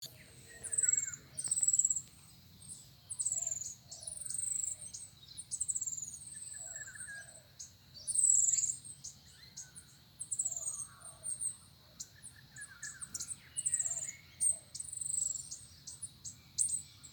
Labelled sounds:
Superb Fairywren (Malurus cyaneus)
- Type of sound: call
- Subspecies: cyanochlamys
- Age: adult
- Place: Aspley, Brisbane City, Queensland, Australia
- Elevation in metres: 30
- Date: 2019-12-14 05:14
- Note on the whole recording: 1 male and 3 females calling while foraging